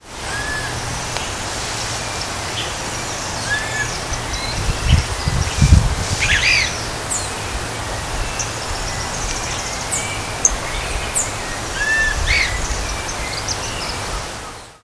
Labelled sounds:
Swainson's Flycatcher (Myiarchus swainsoni)
- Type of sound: call, song
- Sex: male
- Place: Parque do Caracol, Canela, Rio Grande do Sul, state, Brazil
- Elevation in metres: 700
- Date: 2013-10-30 09:00
- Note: In the forest